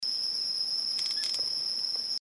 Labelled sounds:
Darwin's Flycatcher (Pyrocephalus nanus)
- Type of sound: picoteo
- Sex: male
- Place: highlands of Santa Cruz, Galapagos, Ecuador
- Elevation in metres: 700
- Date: 2018-03-28 09:30
- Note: Editado por Cristian “el Pupis” Poveda